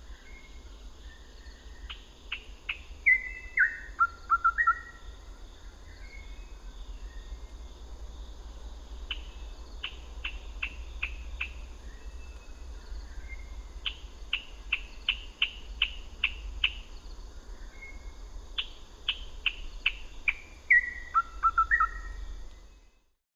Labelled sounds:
Western Nicator (Nicator chloris)
- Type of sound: song